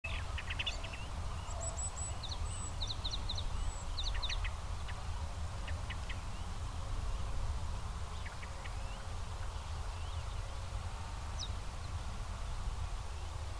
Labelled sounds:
Great Tit (Parus major)
- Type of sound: call
- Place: espartinas, sevilla, andalucía, Spain
- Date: 2017-02-26
- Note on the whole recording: Grabado en un olivar avandonado cerca de otro que sí se laborea